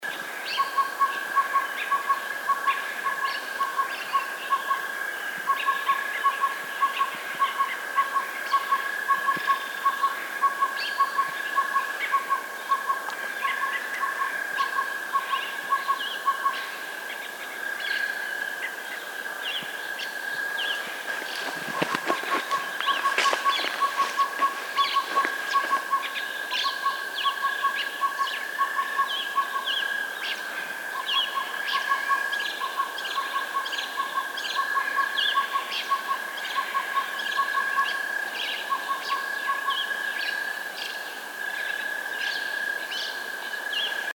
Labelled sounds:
Guatemalan Pygmy Owl (Glaucidium cobanense)
- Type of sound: song
- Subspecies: cobanense
- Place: 14 km southeast of San Cristobal de las Casas, Chiapas, Mexico
- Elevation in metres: 2420
- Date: 2009-03-15 18:37
- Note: Presumably this taxon, bird not seen. Voice was coming from pine forest